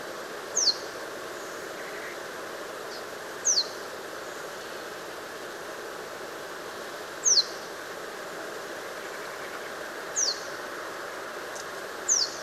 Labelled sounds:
Common Reed Bunting (Emberiza schoeniclus)
- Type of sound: call
- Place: Straumsbukta SNI, Norway
- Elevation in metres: 25
- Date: 2012-09-26 04:00